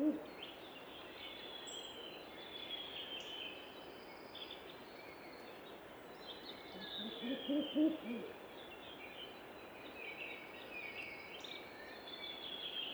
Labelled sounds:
Ural Owl (Strix uralensis)